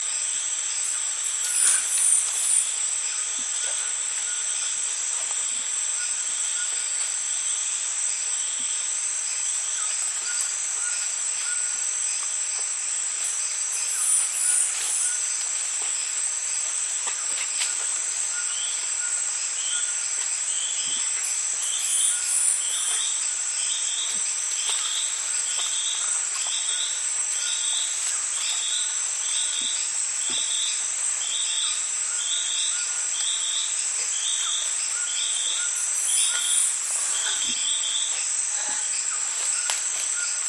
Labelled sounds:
Pectoral Sparrow (Arremon taciturnus)
- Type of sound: song
- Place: Roura, Montagne des Chevaux, French Guiana
- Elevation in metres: 110
- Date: 2019-02-23 17:30